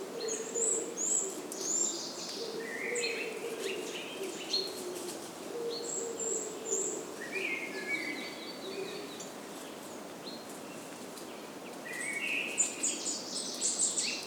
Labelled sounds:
Common Wood Pigeon (Columba palumbus)
- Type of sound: song